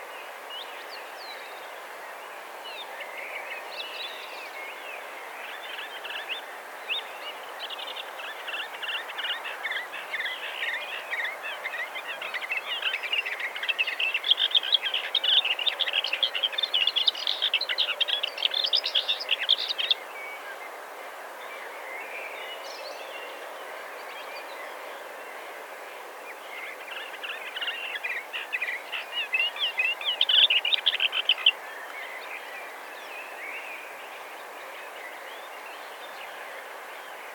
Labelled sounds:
Booted Warbler (Iduna caligata)
- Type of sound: song